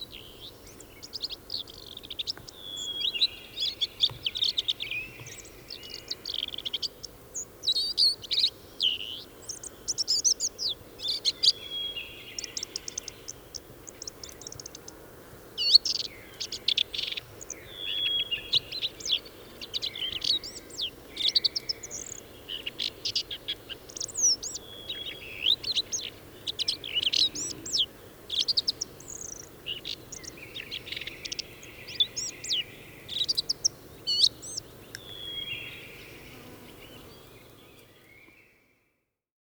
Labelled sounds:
Red-backed Shrike (Lanius collurio)
- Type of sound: mimicry/imitation, song
- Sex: male
- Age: adult
- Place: Helgøya, Ringsaker, Hedmark, Norway
- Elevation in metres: 280
- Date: 2021-05-28 13:06